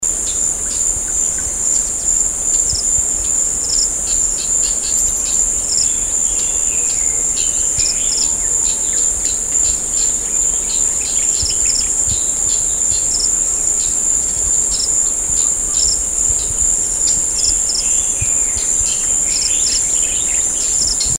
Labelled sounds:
Olive Sunbird (Cyanomitra olivacea)
- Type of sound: call
- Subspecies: obscura
- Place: Antwikwaa, Kakum National Park, Ghana
- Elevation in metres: 100
- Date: 2010-03-03
- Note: Somewhat nasal agitated call